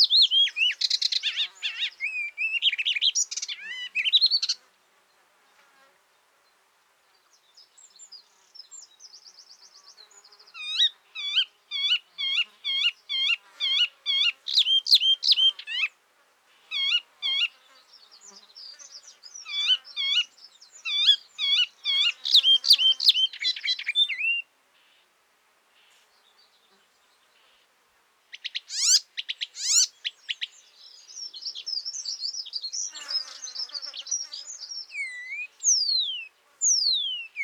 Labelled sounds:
Icterine Warbler (Hippolais icterina)
- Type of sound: song